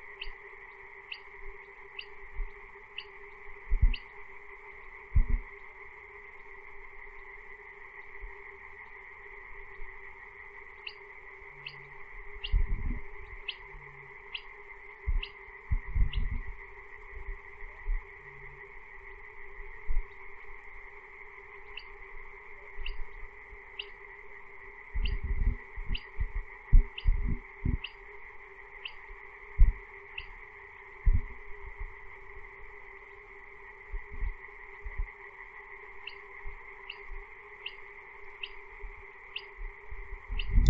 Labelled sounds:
Spotted Crake (Porzana porzana)
- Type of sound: song